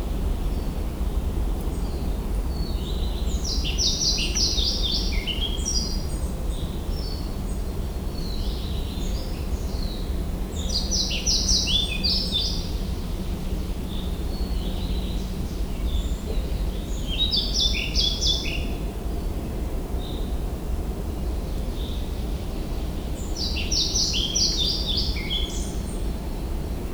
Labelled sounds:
European Pied Flycatcher (Ficedula hypoleuca)
- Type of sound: song